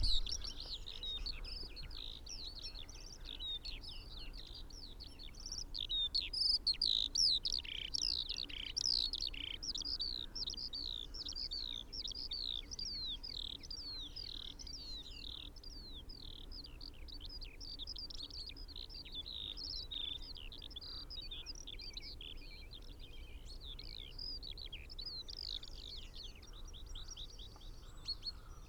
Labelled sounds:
Eurasian Skylark (Alauda arvensis)
- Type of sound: song
- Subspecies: arvensis
- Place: Ryedale District, (near Weaverthorpe), North Yorkshire, England, United Kingdom
- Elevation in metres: 100
- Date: 2021-05-13 07:57